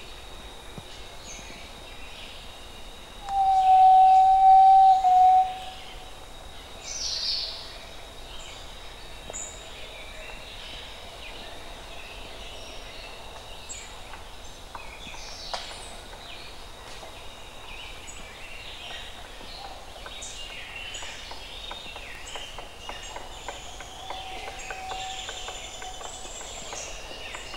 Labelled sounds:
Slaty-breasted Tinamou (Crypturellus boucardi)
- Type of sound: ID certainty 100%. (Archiv. tape 164 side A track 30 seq. A)